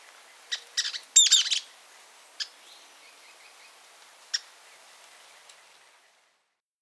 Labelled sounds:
Mouse-colored Tyrannulet (Phaeomyias murina)
- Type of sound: call
- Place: Mana Dulce, Cundinamarca, Colombia
- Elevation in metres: 380
- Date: 2020-03-05 09:00
- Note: same ind. as XC534537